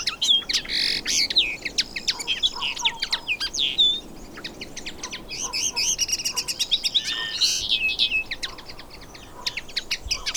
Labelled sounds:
Common Linnet (Linaria cannabina)